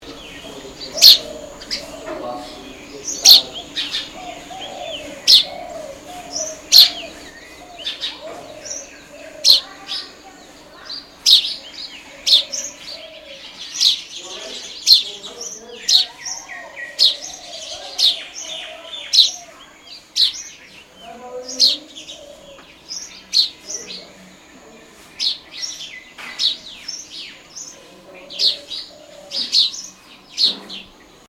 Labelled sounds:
House Sparrow (Passer domesticus)
- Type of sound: song
- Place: Kaziranga National Park, Assam, India
- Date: 2009-02-18